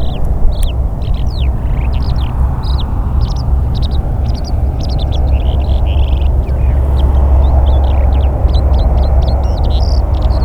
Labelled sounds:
Calandra Lark (Melanocorypha calandra)
- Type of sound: song